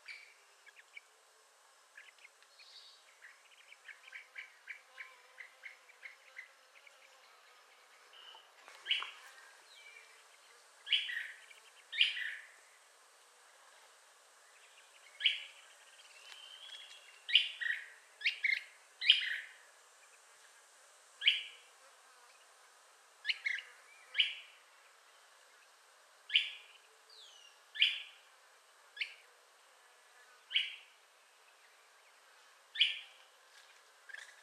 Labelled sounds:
Brown-crested Flycatcher (Myiarchus tyrannulus)